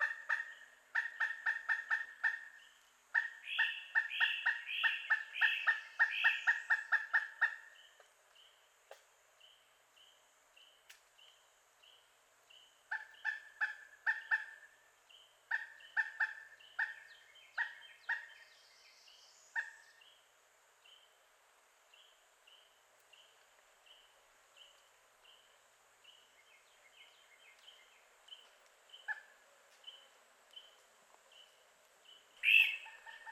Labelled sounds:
Pileated Woodpecker (Dryocopus pileatus)
- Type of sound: call